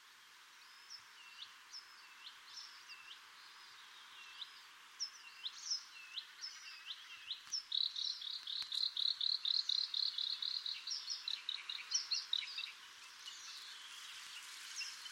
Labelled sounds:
Bluethroat (Luscinia svecica)
- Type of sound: song